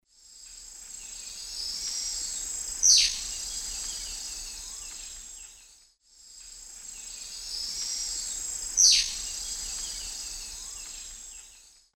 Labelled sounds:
Green-and-rufous Kingfisher (Chloroceryle inda)
- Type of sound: call
- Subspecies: chocoensis
- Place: Esmeraldas: La Pampa near Cayapas-Mataje Ecological Reserve, Ecuador
- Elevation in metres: 5
- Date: 1999-12-15